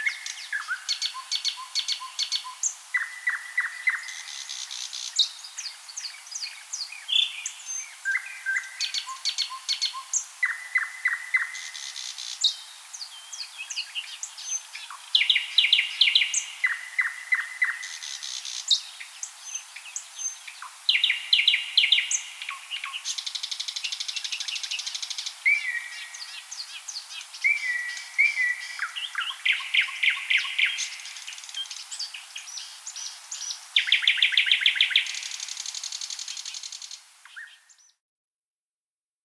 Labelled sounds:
Thrush Nightingale (Luscinia luscinia)
- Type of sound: song